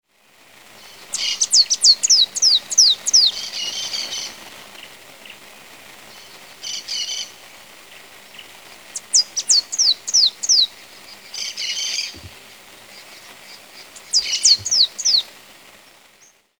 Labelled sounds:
Hooded Tanager (Nemosia pileata)
- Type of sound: song
- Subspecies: pileata
- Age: adult
- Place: Iranduba, Amazonas, Brazil
- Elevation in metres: 30
- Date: 2021-09-12 10:35
- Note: Individual was perched in a high tree, vocalizing just like a canary. We could not see the individual